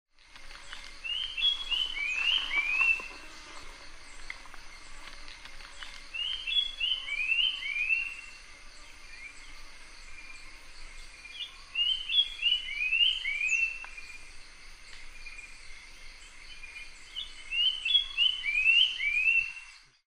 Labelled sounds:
Honeyguide Greenbul (Baeopogon indicator)